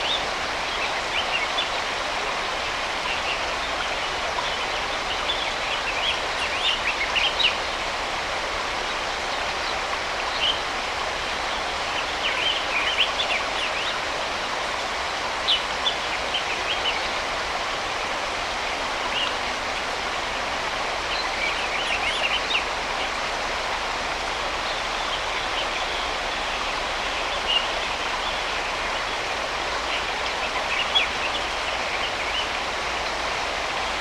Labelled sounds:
Collared Finchbill (Spizixos semitorques)
- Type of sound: song